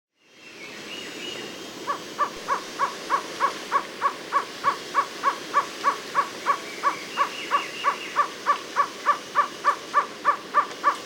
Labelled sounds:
Slaty-tailed Trogon (Trogon massena)
- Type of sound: song
- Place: Pipeline road, Panama
- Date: 2015-02-25 10:00